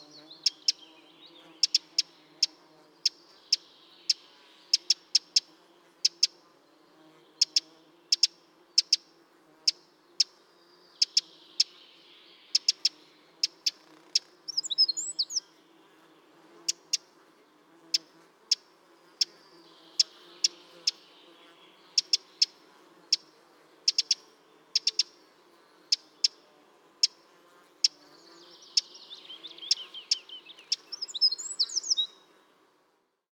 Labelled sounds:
Eurasian Wren (Troglodytes troglodytes)
- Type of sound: alarm call